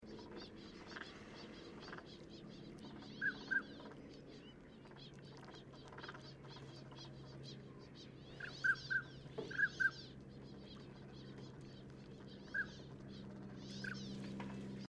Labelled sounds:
Northern Pintail (Anas acuta)
- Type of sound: call
- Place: WWT Slimbridge, Gloucestershire, England, United Kingdom
- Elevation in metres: 10
- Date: 2019-02-09 15:00